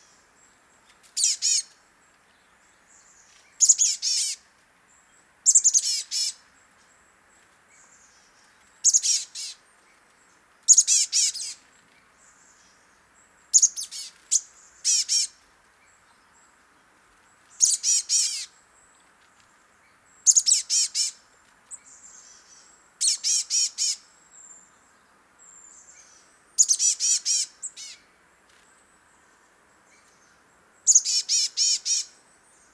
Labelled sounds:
Chestnut-backed Chickadee (Poecile rufescens)
- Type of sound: call